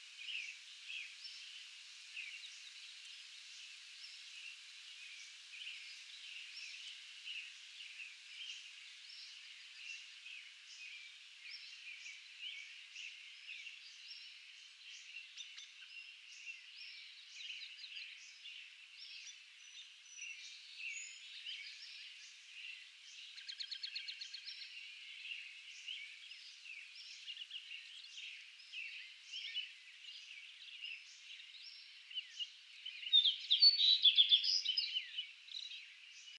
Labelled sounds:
Slate-colored Fox Sparrow (Passerella schistacea)
- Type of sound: song